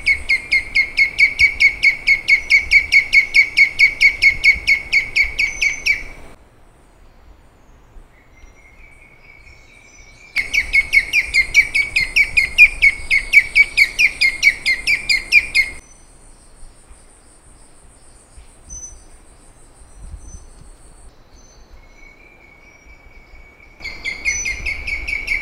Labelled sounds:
Madagascar Wood Rail (Mentocrex kioloides)
- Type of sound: call